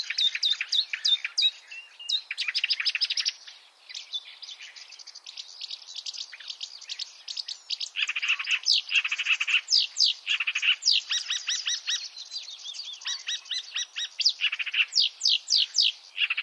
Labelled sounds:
Marsh Warbler (Acrocephalus palustris)
- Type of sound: song